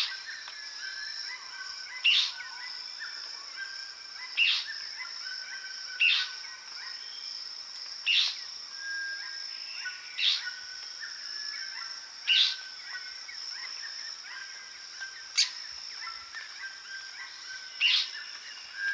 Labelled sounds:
White-browed Antbird (Myrmoborus leucophrys)